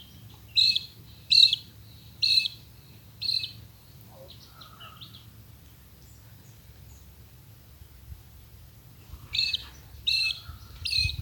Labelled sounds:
Magpie-lark (Grallina cyanoleuca)
- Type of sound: song
- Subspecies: neglecta
- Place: Lee Point, Darwin Municipality, Northern Territory, Australia
- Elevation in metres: 10
- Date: 2021-07-22 09:49